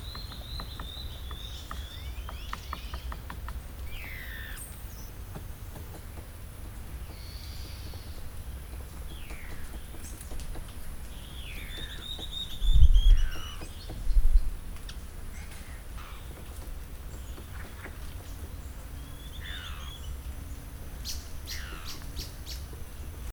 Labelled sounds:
Spotted Antbird (Hylophylax naevioides)